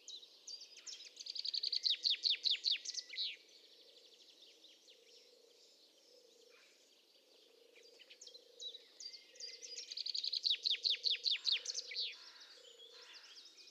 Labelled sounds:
Common Chaffinch (Fringilla coelebs)
- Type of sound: song